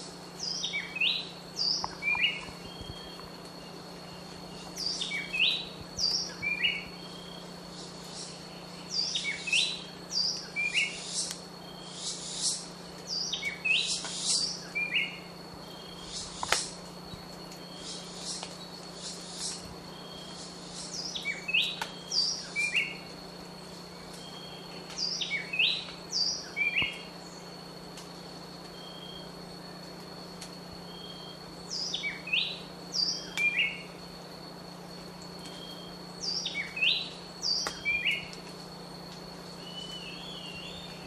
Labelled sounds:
Bar-winged Wood Wren (Henicorhina leucoptera)
- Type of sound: song